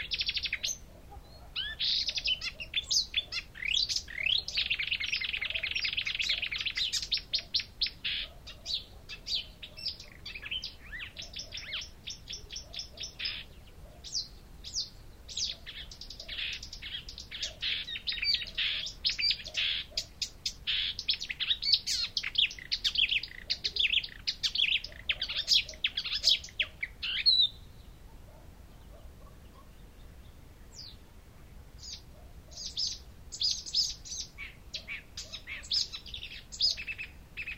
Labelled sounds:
Marsh Warbler (Acrocephalus palustris)
- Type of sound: song